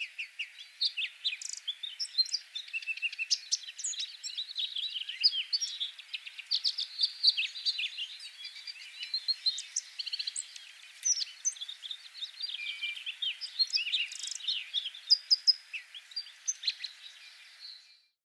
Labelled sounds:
Lawrence's Goldfinch (Spinus lawrencei)
- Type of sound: song